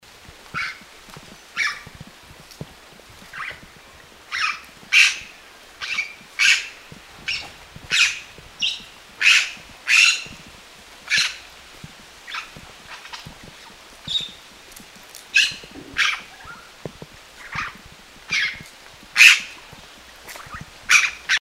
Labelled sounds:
White-throated Magpie-Jay (Calocitta formosa)
- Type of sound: call
- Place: La Ensenada, Costa Rica
- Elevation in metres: 10
- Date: 2014-01-15 11:30